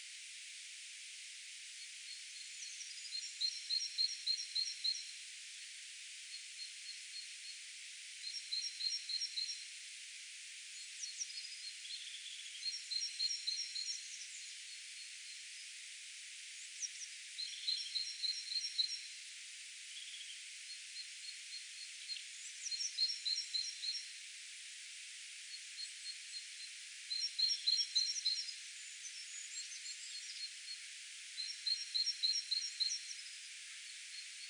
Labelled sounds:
Great Tit (Parus major)
- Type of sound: call